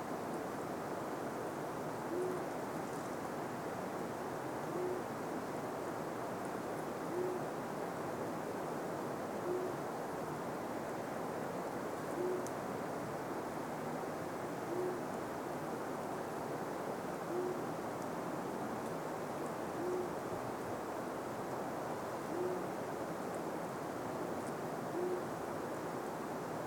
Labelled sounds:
Long-eared Owl (Asio otus)
- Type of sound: song